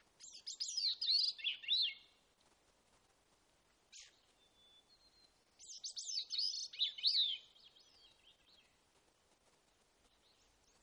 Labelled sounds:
Grey-cheeked Thrush (Catharus minimus)
- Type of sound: song